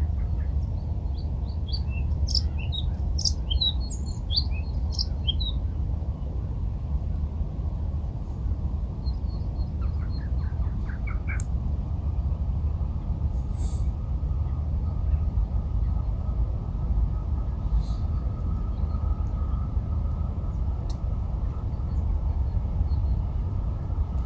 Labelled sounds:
Bluethroat (Luscinia svecica)
- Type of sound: song